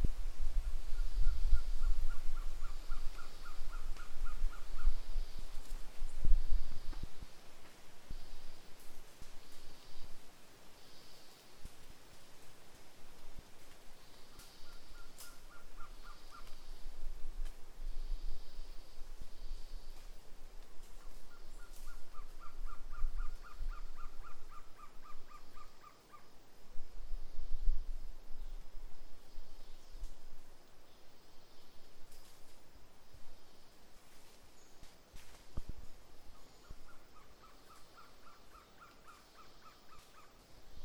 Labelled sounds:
Gartered Trogon (Trogon caligatus)
- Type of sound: call